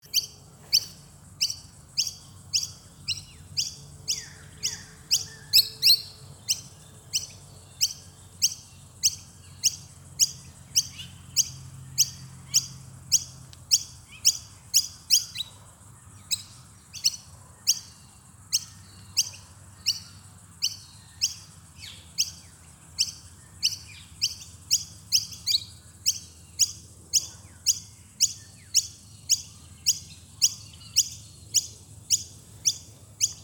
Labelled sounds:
Noisy Miner (Manorina melanocephala)
- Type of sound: begging call
- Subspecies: melanocephala
- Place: Aspley, Brisbane City, Queensland, Australia
- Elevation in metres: 30
- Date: 2019-10-07 06:53
- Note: Fully fledged immature begging for food from an adult while on the ground. Quality of call changes as food is being fed, getting quicker and taking on a querulous tone